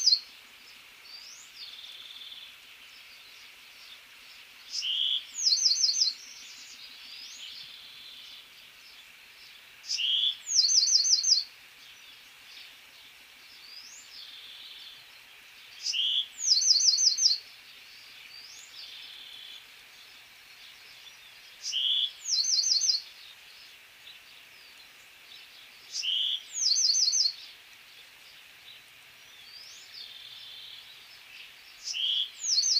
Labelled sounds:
Bewick's Wren (Thryomanes bewickii)
- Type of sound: song